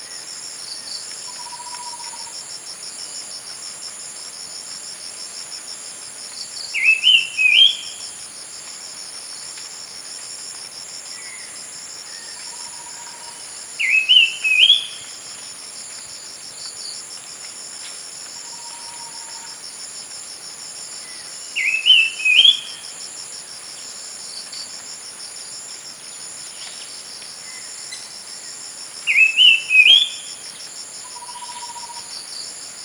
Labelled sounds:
White-chested Babbler (Pellorneum rostratum)
- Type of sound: song